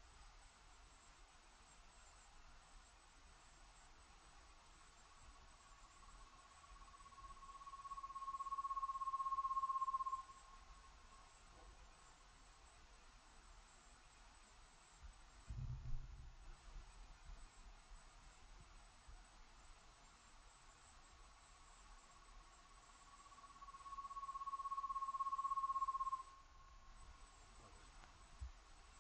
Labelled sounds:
Buff-fronted Owl (Aegolius harrisii)
- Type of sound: call